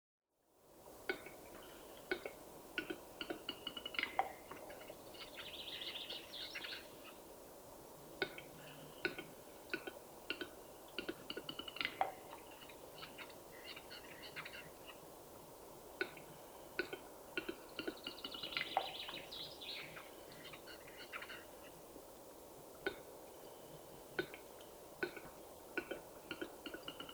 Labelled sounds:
Western Capercaillie (Tetrao urogallus)
- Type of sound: song, sounds from lekking
- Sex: male
- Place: Stange, Hedmark, Norway
- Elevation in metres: 150
- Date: 2016-05-11 08:00
- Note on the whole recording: Distance from the bird was about 100 meters